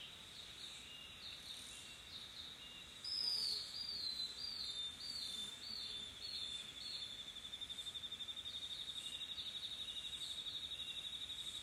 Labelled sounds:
Long-tailed Broadbill (Psarisomus dalhousiae)
- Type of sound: call, song
- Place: Heshun Ancient Town, Baoshan, Yunnan, China
- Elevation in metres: 1600
- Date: 2022-05-21 11:46